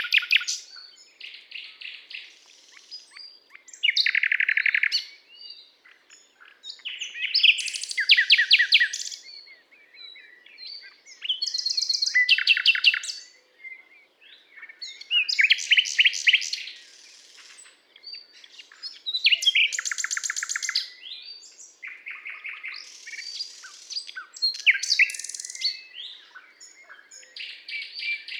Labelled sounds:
Common Nightingale (Luscinia megarhynchos)
- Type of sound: song